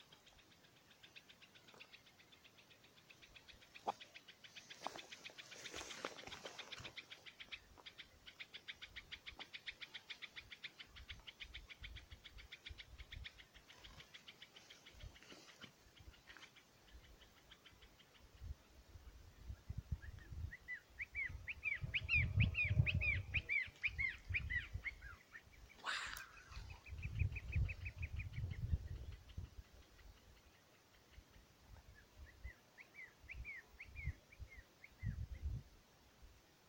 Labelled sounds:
Jameson's Snipe (Gallinago jamesoni)
- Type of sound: song
- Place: Ibagué, Tolima, Colombia
- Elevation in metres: 3700
- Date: 2018-03-12 18:00